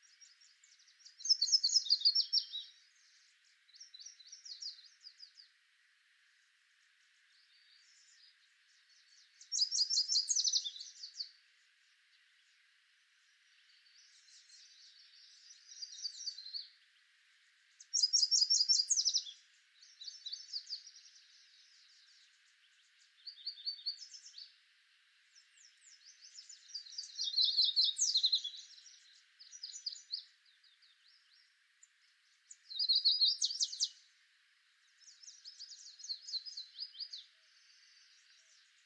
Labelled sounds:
American Yellow Warbler (Setophaga aestiva)